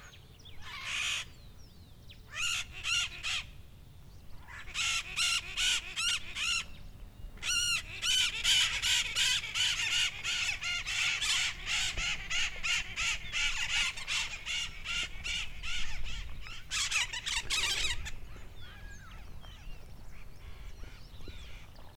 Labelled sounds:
Blue-crowned Parakeet (Thectocercus acuticaudatus)
- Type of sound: call